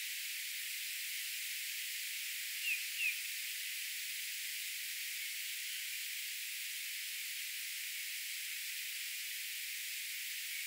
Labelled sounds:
Eurasian Bullfinch (Pyrrhula pyrrhula)